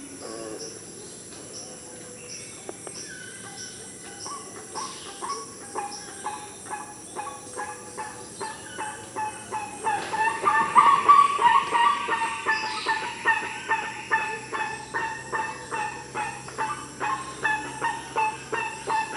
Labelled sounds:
Crested Guan (Penelope purpurascens)
- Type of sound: call